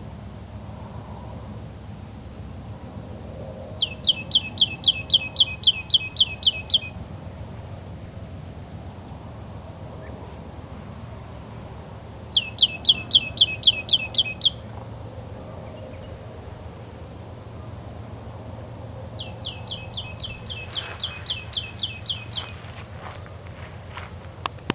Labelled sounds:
Great Tit (Parus major)
- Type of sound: song